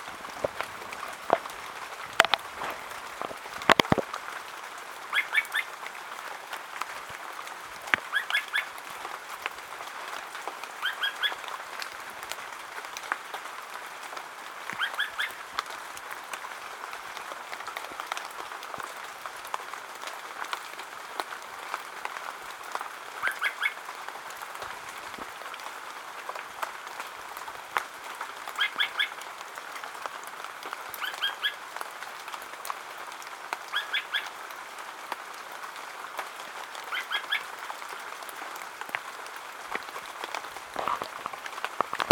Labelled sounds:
Blackish Tapaculo (Scytalopus latrans)
- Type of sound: call